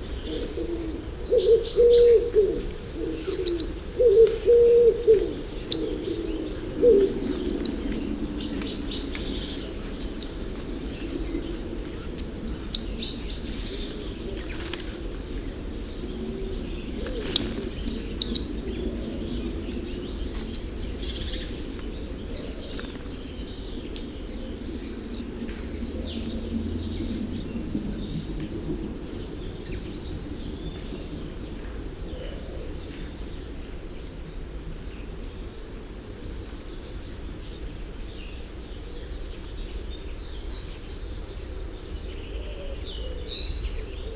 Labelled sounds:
Spotted Flycatcher (Muscicapa striata)
- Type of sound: begging call